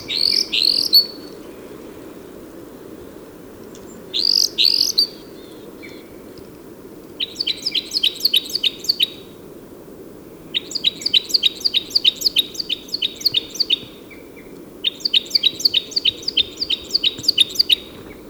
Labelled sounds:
Parrot Crossbill (Loxia pytyopsittacus)